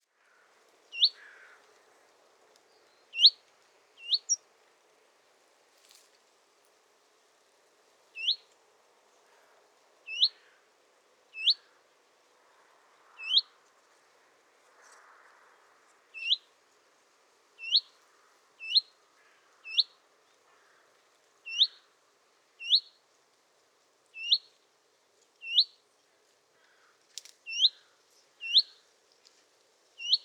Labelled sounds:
Willow Warbler (Phylloscopus trochilus)
- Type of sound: call
- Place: Grande-Rivière Château, Jura, Bourgogne-Franche-Comté, France
- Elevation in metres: 900
- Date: 2021-04-02 07:30